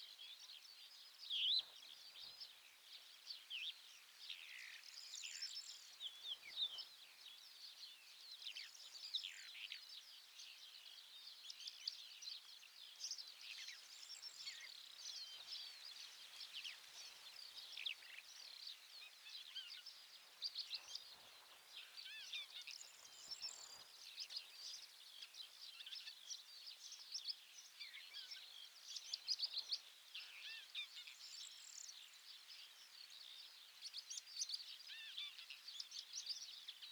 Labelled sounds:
Crested Lark (Galerida cristata)